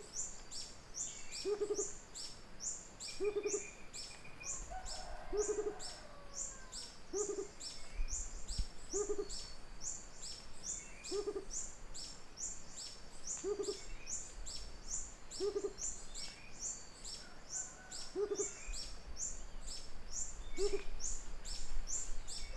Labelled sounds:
Rufous Motmot (Baryphthengus martii)
- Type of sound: song